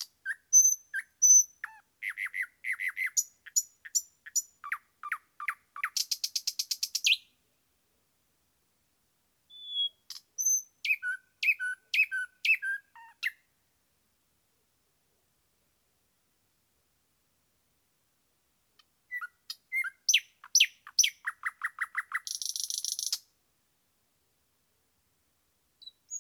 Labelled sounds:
Thrush Nightingale (Luscinia luscinia)
- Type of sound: song